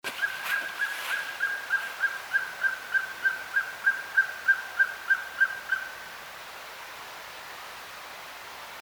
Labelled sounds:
Austral Pygmy Owl (Glaucidium nana)
- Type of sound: song
- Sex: male
- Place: Estancia la Ascensión, Lago Buenos Aires, Santa Cruz, Argentina
- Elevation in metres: 220
- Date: 2018-01-23 22:30
- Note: About 50ft away